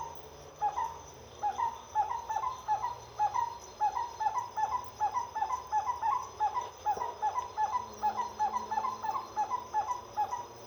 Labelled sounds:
Spot-winged Wood Quail (Odontophorus capueira)